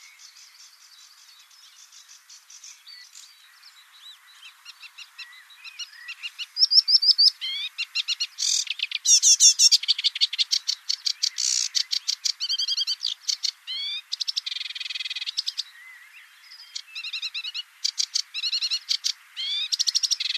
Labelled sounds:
Sedge Warbler (Acrocephalus schoenobaenus)
- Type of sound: song